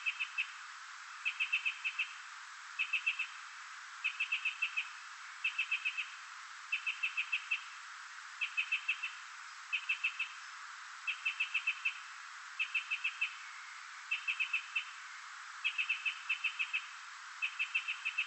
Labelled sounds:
Red Crossbill (Loxia curvirostra)
- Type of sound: call